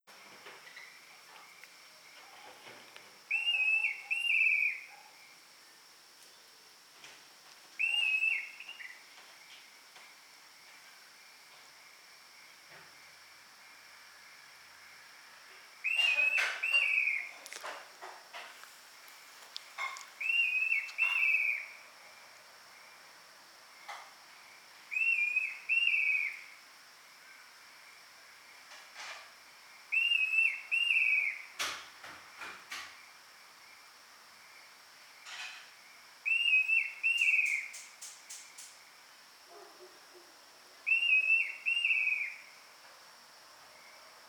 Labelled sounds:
Montane Nightjar (Caprimulgus poliocephalus)
- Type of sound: song
- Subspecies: poliocephalus
- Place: Near Kabete Springs, Lower Kabete, Nairobi County, Kenya
- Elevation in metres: 1800
- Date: 2022-07-11 19:10
- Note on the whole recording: Bird calling from lower branch of tree in wooded garden near remnant forest. Recording amplified and high pass filters applied to reduce traffic noise